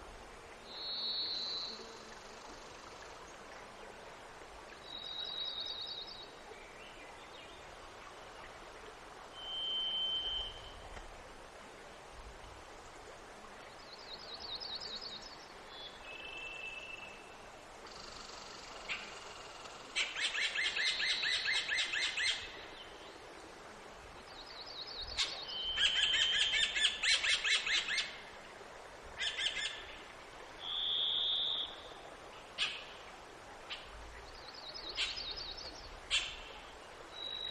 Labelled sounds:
Varied Thrush (Ixoreus naevius)
- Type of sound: song